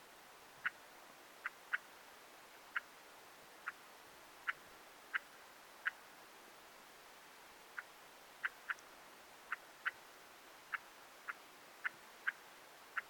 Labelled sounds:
European Nightjar (Caprimulgus europaeus)